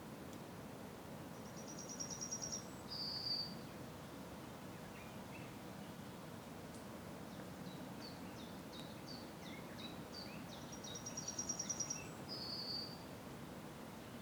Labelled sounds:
Yellowhammer (Emberiza citrinella)
- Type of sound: song